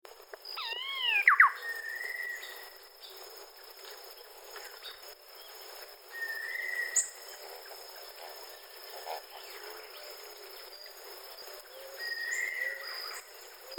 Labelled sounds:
Little Tinamou (Crypturellus soui)
- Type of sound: song
- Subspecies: albigularis
- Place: Alto Alegre do Pindaré, Maranhao, Brazil
- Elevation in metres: 20
- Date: 2011-07-21 07:30